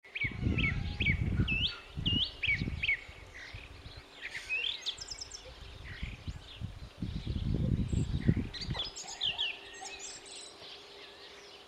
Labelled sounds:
Song Thrush (Turdus philomelos)
- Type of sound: song
- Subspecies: philomelos
- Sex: male
- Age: adult
- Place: Toky, Pidvolochys'kyi district, Ternopil's'ka oblast, Ukraine
- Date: 2020-03-29 19:00